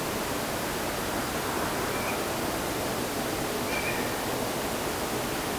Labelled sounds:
Common Ringed Plover (Charadrius hiaticula)
- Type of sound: flight call
- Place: Santa Maria, Mato Santo Espírito(near Tavira), Tavira, Faro, Portugal
- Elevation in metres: 30
- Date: 2019-08-22 04:22